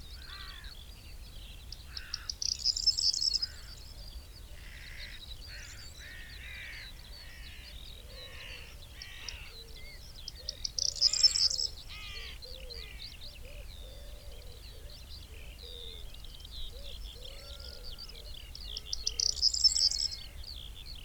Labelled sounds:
Corn Bunting (Emberiza calandra)
- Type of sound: song